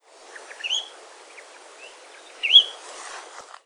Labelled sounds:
Pacific Golden Plover (Pluvialis fulva)
- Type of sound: flight call
- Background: Omao (Myadestes obscurus)
- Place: Pu'u O'o trail, E slope Mauna Kea, Hawai'i (Big Is), HA, United States
- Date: 2011-11-14 17:49